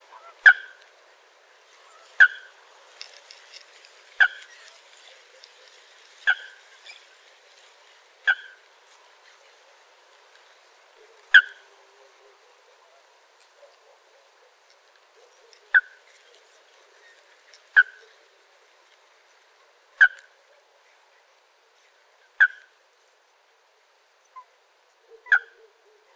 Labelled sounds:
Eurasian Coot (Fulica atra)
- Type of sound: call
- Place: Castiglione della Pescaia, Provincia di Grosseto, Toscana, Italy
- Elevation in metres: 0
- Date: 2013-02-13 17:30